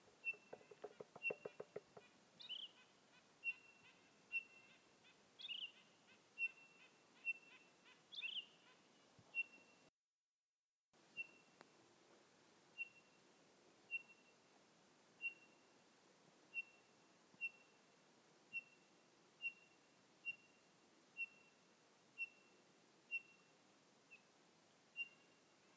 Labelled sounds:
Townsend's Solitaire (Myadestes townsendi)
- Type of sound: call
- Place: Lakeshore, Fresno County, California, United States
- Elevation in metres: 2200
- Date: 2015-08-09 09:30